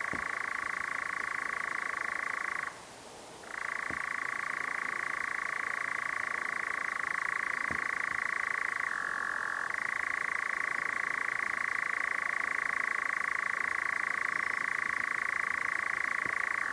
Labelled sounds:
European Nightjar (Caprimulgus europaeus)
- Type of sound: song